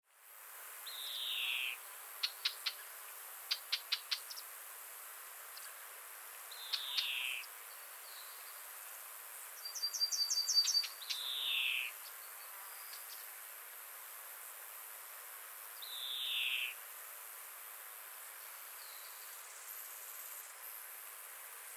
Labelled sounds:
European Greenfinch (Chloris chloris)
- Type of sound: call
- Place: Zgliczyn Witowy, Mława County, Masovian Voivodeship, Poland
- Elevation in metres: 110
- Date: 2014-07-16 10:00